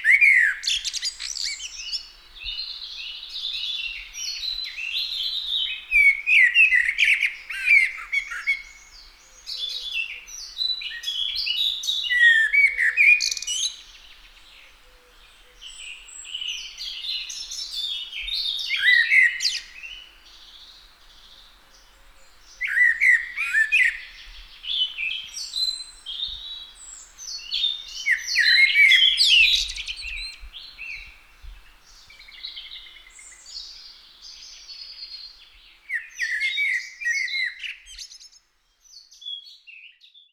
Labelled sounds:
Common Blackbird (Turdus merula)
- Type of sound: song